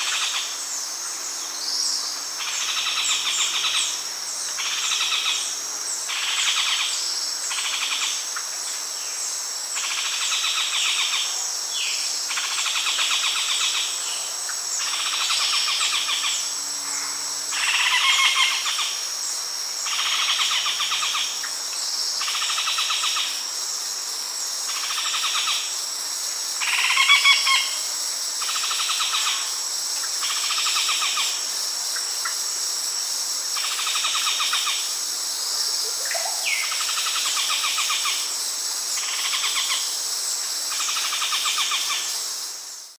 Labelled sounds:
Yellow-tufted Woodpecker (Melanerpes cruentatus)
- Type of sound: song